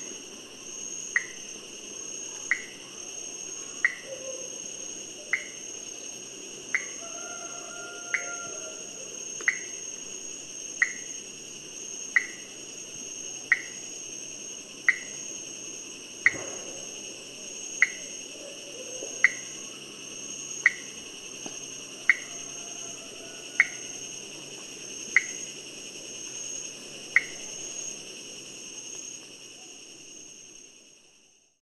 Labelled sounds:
Orange Fruit Dove (Ptilinopus victor)
- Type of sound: song